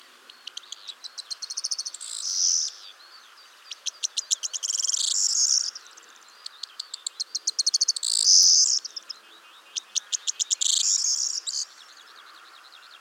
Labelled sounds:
Corn Bunting (Emberiza calandra)
- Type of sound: song
- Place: Arrondissement de Mamers (near Avezé), Sarthe, Pays de la Loire, France
- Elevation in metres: 90
- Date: 2022-05-15 15:00